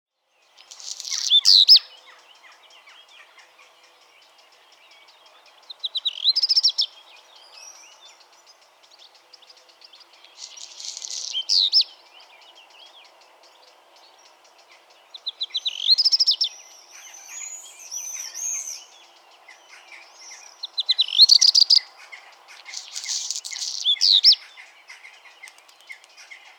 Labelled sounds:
Black Redstart (Phoenicurus ochruros)
- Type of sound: song
- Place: Cordes-sur-Ciel, Tarn, Occitanie, France
- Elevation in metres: 280
- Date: 2022-05-31 08:10
- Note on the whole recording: High-pass filtered. fr2 + pro mini parabolic + pluggy em272